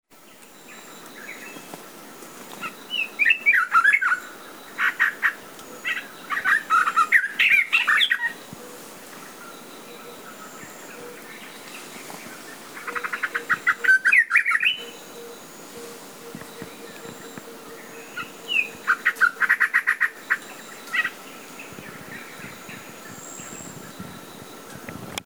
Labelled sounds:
Little Greenbul (Eurillas virens)
- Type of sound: song
- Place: Kanyanchu, Kibale Forest, Uganda
- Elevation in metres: 1250
- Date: 2010-08-09 10:30